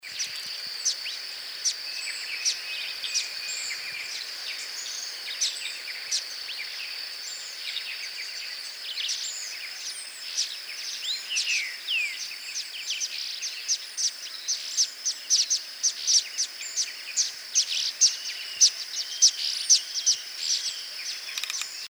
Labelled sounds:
White-thighed Swallow (Atticora tibialis)
- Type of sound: call, song
- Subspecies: tibialis
- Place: Ubatuba, SP. Corcovado, Brazil
- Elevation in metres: 40
- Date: 1994-10-09 00:07
- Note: Cleared area in humid forest